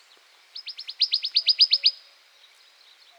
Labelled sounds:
Dusky Warbler (Phylloscopus fuscatus)
- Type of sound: song
- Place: Bol'shaya Rechka, Irkutsky District, Irkutskaya oblast', Russian Federation
- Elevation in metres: 460
- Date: 2019-06-18 11:00